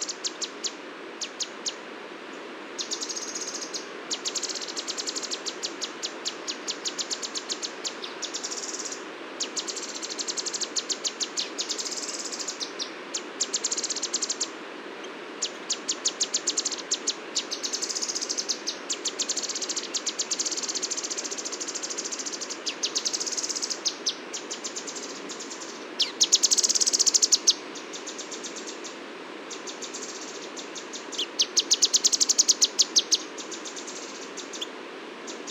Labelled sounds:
Grey-headed Canary-flycatcher (Culicicapa ceylonensis)
- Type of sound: call